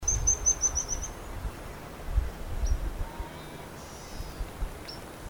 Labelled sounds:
Chestnut Piculet (Picumnus cinnamomeus)
- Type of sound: song
- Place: Los Flamencos, Riohacha, Guajira, Colombia
- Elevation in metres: 0
- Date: 2013-06-06 14:00